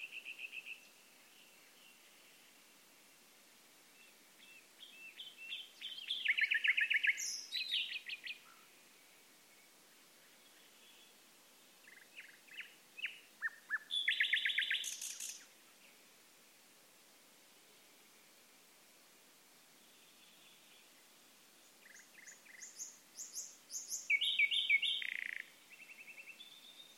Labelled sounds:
Common Nightingale (Luscinia megarhynchos)
- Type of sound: song